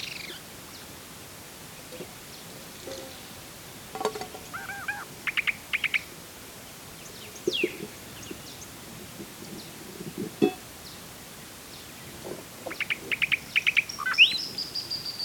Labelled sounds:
Patagonian Mockingbird (Mimus patagonicus)
- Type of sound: song